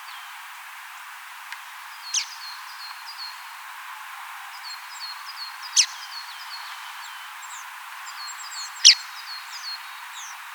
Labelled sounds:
Coal Tit (Periparus ater)
- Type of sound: song